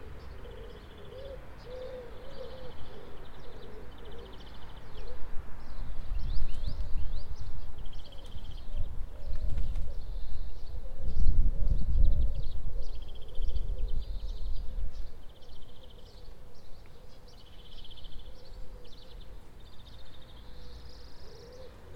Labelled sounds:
European Greenfinch (Chloris chloris)
- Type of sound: song